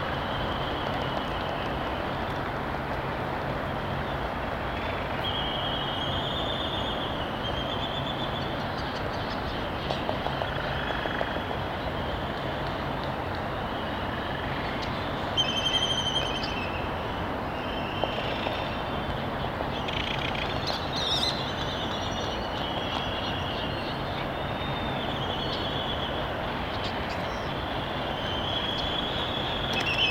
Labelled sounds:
Laysan Albatross (Phoebastria immutabilis)